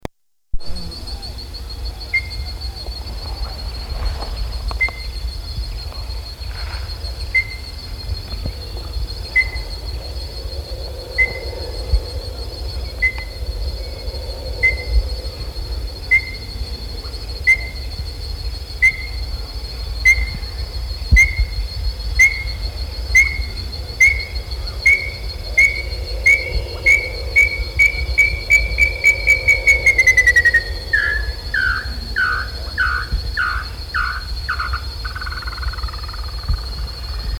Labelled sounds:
Small-billed Tinamou (Crypturellus parvirostris)
- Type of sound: Song
- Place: Pampas del Heath, Madre de Dios, Peru
- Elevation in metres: 230
- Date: 2004-07-12 06:10